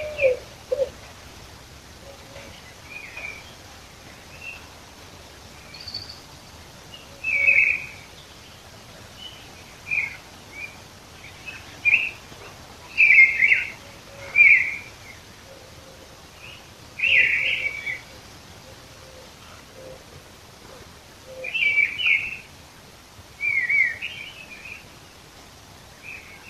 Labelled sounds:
Eurasian Collared Dove (Streptopelia decaocto)